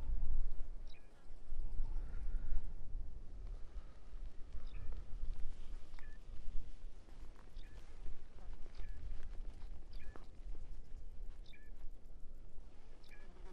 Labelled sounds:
Iberian Grey Shrike (Lanius meridionalis)